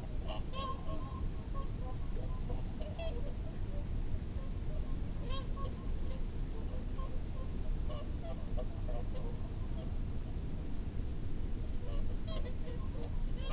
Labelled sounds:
Whooper Swan (Cygnus cygnus)